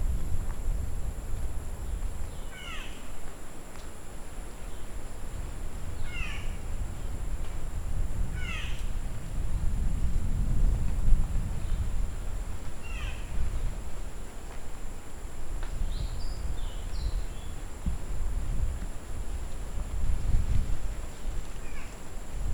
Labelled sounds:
Mariana Crow (Corvus kubaryi)
- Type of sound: song